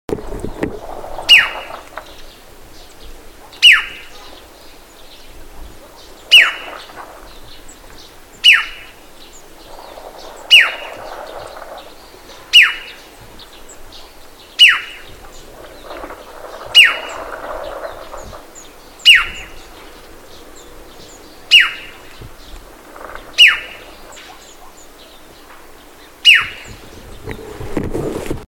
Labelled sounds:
Masked Laughingthrush (Pterorhinus perspicillatus)
- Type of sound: call
- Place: Fushi Reservoir, Huzhou, Zhejiang, China
- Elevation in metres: 110
- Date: 2022-02-27 11:00